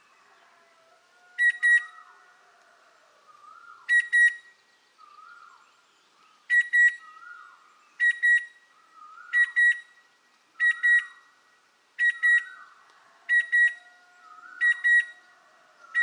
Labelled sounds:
Chestnut-winged Cuckoo (Clamator coromandus)